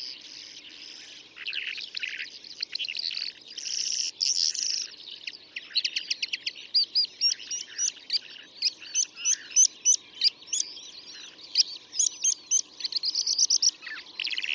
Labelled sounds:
Calandra Lark (Melanocorypha calandra)